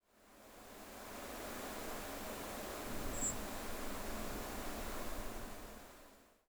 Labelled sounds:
Eyebrowed Thrush (Turdus obscurus)
- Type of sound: call, nocturnal flight call
- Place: Tianlin Community, Shanghai, China
- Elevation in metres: 10
- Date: 2022-11-28 04:20